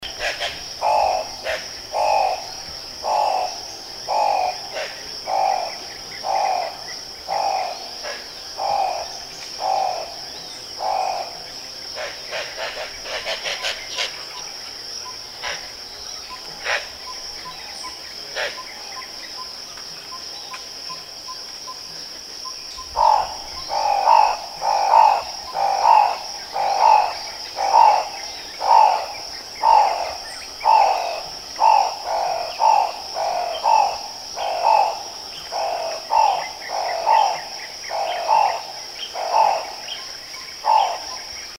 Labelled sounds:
Yellow-billed Turaco (Tauraco macrorhynchus)
- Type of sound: call
- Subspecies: verreauxii
- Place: Mount Cameroon, Cameroon
- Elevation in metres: 1100
- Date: 2012-03-27
- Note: several birds seen moving through an open forest patch